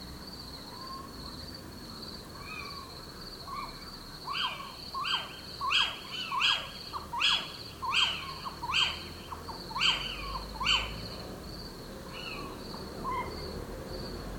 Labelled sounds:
Little Owl (Athene noctua)
- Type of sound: song
- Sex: male
- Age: adult
- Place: Coudray, Mayenne, Pays de la Loire, France
- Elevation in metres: 70
- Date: 2021-05-29 05:00